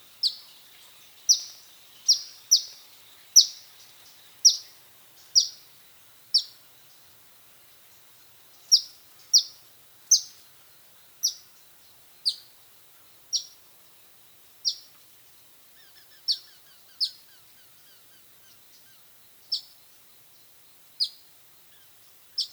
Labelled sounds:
Black Phoebe (Sayornis nigricans)
- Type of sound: call